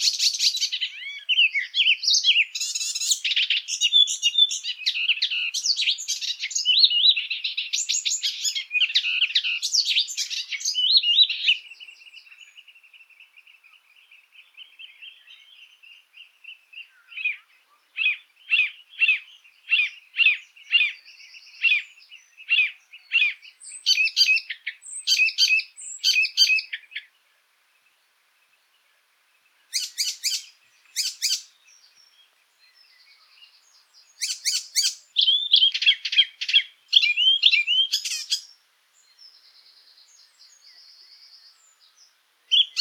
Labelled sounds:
Icterine Warbler (Hippolais icterina)
- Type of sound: song